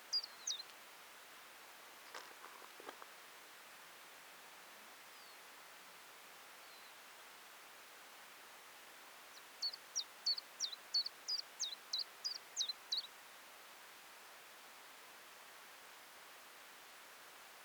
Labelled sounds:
Common Chiffchaff (Phylloscopus collybita)
- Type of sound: song